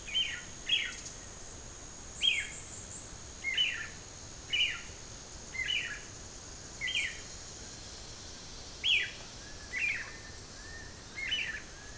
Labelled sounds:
Scarlet-rumped Cacique (Cacicus microrhynchus)
- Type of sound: song
- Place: San Francisco Nature Reserve, Torti, Panama
- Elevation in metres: 320
- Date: 2017-05-13 09:18